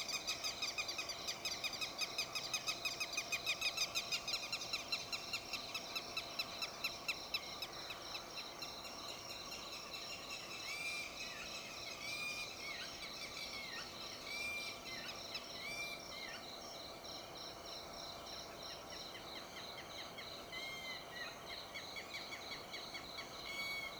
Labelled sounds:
Red-wattled Lapwing (Vanellus indicus)
- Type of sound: alarm call